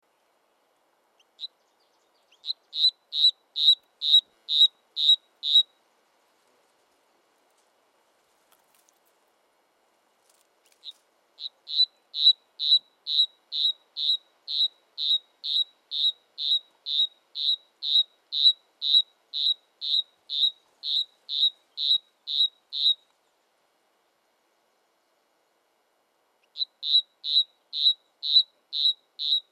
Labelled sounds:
Benguet Bush Warbler (Locustella seebohmi)
- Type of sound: song
- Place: Luzon; Mt. Polis, Philippines
- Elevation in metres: 1900
- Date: 2010-04-12
- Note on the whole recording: Same individual as on XC268733